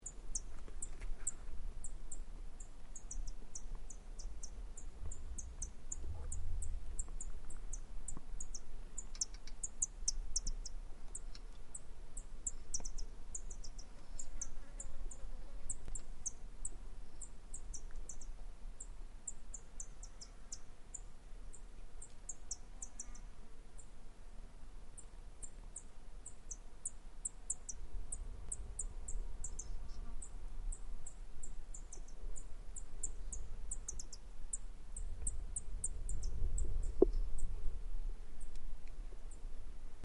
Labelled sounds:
Tumbes Sparrow (Rhynchospiza stolzmanni)
- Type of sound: call
- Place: Chaparri Lodge, Lambayeque, Peru
- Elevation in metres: 440
- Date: 2011-05-10 16:17
- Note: cheery 'tsip' calls, from 8m distant